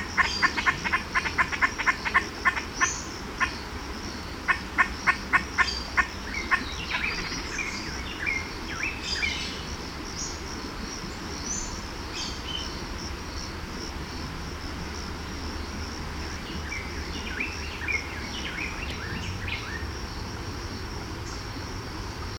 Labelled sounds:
Henna-capped Foliage-gleaner (Clibanornis rectirostris)